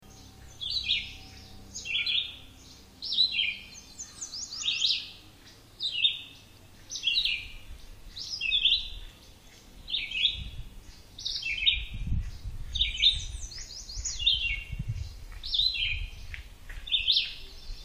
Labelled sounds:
Red-eyed Vireo (Vireo olivaceus)
- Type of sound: song
- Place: Edmonton, Alberta, Canada
- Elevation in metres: 650
- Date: 2014-05-31 11:30